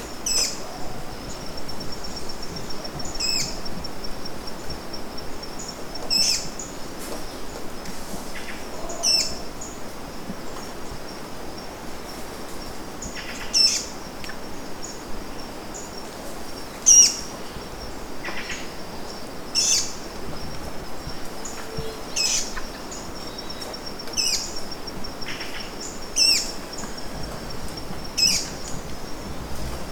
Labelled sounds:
Buff-browed Foliage-gleaner (Syndactyla rufosuperciliata)